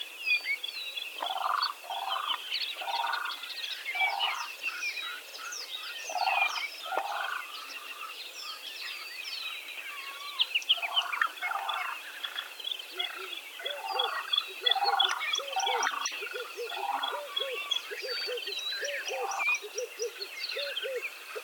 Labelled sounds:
Blue Crane (Grus paradisea)
- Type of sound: flight call
- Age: adult
- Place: City of Matlosana (near Hauptsrus), Southern DC, North West, South Africa
- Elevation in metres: 1500
- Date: 2020-12-24 05:00
- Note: Flock of four birds flying overhead. There is a large, shallow pan nearby